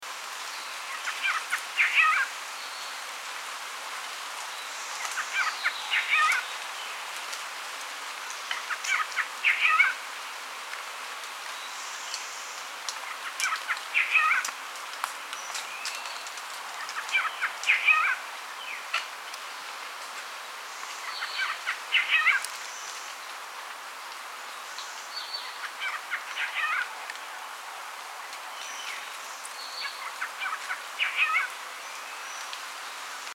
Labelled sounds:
Mountain Greenbul (Arizelocichla nigriceps)
- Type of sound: song
- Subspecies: usambarae
- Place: Magamba Forest, Mazumbai Forest Reserve, Tanga, Tanzania
- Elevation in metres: 1700
- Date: 2017-10-22 14:31